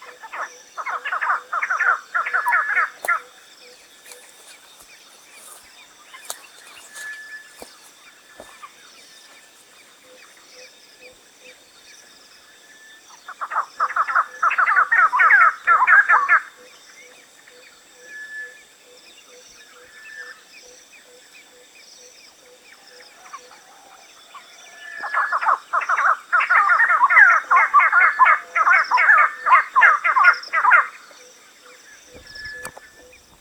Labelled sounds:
Red-tailed Leaflove (Phyllastrephus scandens)
- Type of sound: song